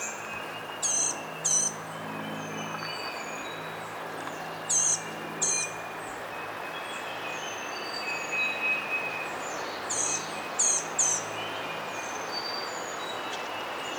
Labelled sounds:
Blue-grey Gnatcatcher (Polioptila caerulea)
- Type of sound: call
- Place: East Fork Lake SP, Clermont County, Ohio, United States
- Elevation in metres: 220
- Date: 2018-05-03 11:03
- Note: In a decidious tree 15 feet up